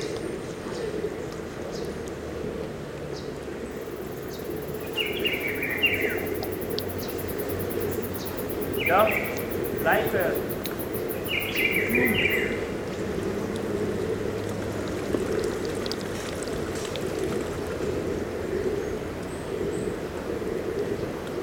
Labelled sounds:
Grey-breasted Wood Wren (Henicorhina leucophrys)
- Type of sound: call
- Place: Madre Selva, Cerro de la Muerte, San Jose, Costa Rica
- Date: 2008-12-01 6:51